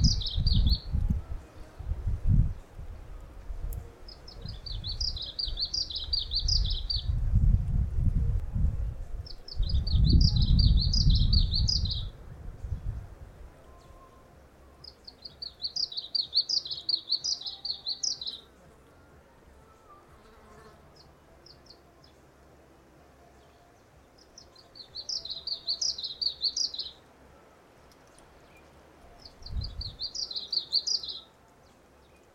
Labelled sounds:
Red-faced Crombec (Sylvietta whytii)
- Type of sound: song